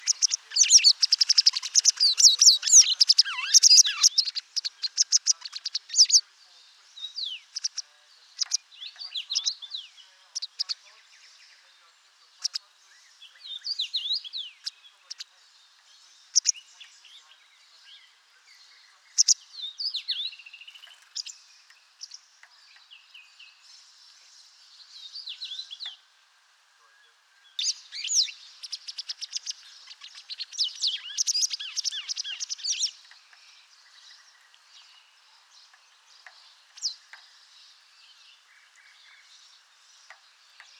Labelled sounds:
White Wagtail (Motacilla alba)
- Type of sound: call, flight call, song
- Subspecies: personata
- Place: Mosuowan Research Station, Chang Ji, Xinjiang Province, China
- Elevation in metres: 340
- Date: 2018-05-13 15:30
- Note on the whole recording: Low intensity dry agriculture, scattered conifer plantation, shrub in desert research station. Normalised, 24dB HP filter at 1kHz